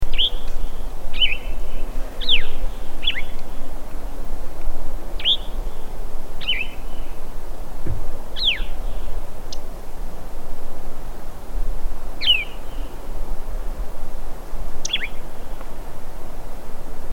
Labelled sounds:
Grey Vireo (Vireo vicinior)
- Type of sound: song
- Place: Rabbit Valley, Mesa Co., Colorado, United States
- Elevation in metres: 1400
- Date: 2014-05-08 11:56
- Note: Brief sample of typical, natural song from bird singing from PJ in canyon with echos